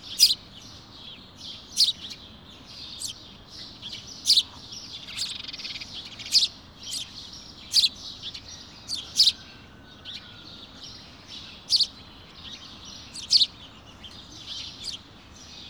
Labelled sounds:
Italian Sparrow (Passer italiae)
- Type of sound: call